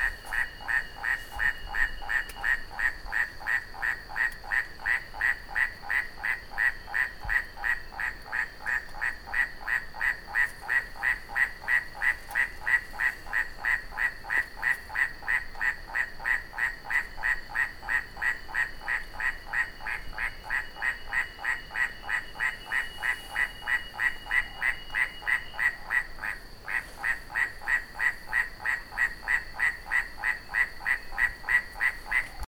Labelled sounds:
White-striped Forest Rail (Rallicula leucospila)
- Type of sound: call